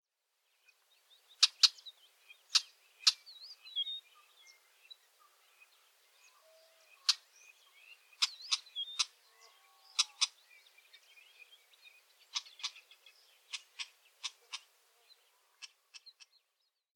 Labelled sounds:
Red-backed Shrike (Lanius collurio)
- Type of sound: call
- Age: adult
- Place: City of Matlosana (near Klerksdorp), Southern DC, North West, South Africa
- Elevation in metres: 1400
- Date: 2022-03-19 06:30
- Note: Calling from scattered thorn trees